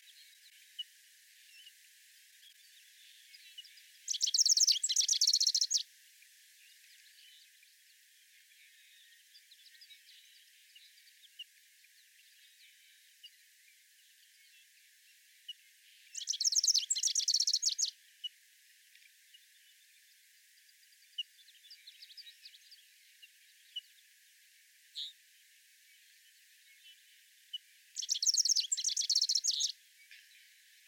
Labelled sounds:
Rufous-crowned Sparrow (Aimophila ruficeps)
- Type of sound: song